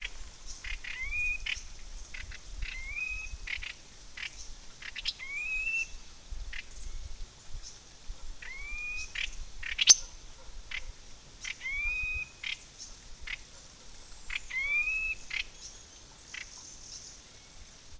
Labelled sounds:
Puff-throated Babbler (Pellorneum ruficeps)
- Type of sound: alarm call, begging call, call
- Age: adult
- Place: Bohra Kote, Nainital, Uttarakhand, India
- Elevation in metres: 1000
- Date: 2019-11-11 07:35